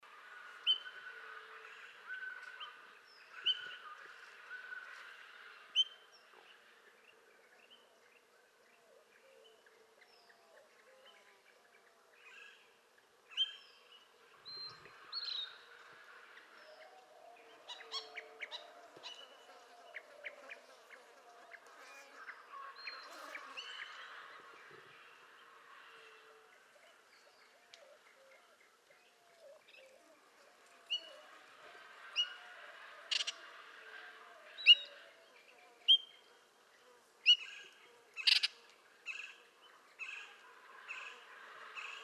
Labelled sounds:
Streak-backed Oriole (Icterus pustulatus)
- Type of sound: call
- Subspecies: microstictus
- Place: Cañón Cieneguilla, Alamos, Sonora, MX, Mexico
- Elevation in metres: 400
- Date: 2018-05-14 07:56